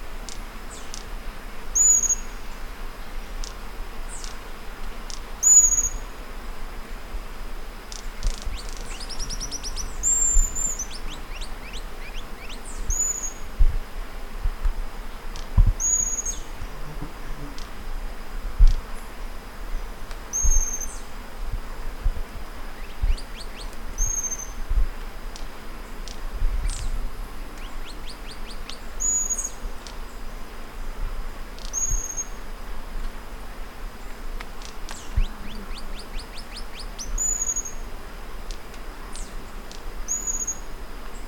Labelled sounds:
Bronze-olive Pygmy Tyrant (Pseudotriccus pelzelni)